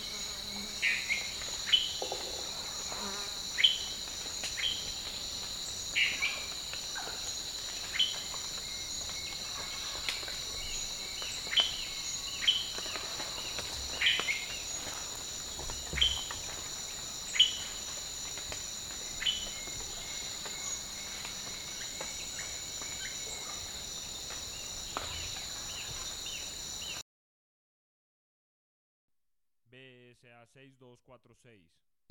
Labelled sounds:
White-breasted Wood Wren (Henicorhina leucosticta)